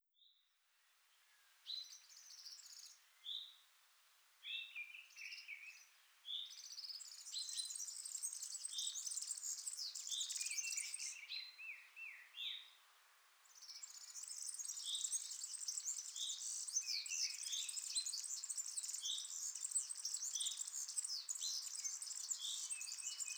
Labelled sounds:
European Serin (Serinus serinus)
- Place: Arrondissement de Grasse (near Caussols), Alpes-Maritimes, Provence-Alpes-Côte d'Azur, France
- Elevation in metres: 1100
- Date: 2023-05-25 15:00